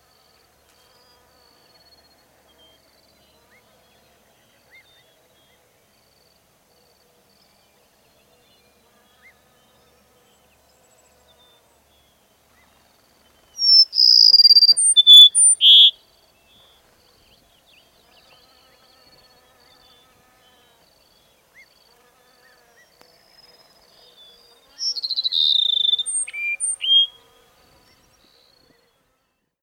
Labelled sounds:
Cassin's Sparrow (Peucaea cassinii)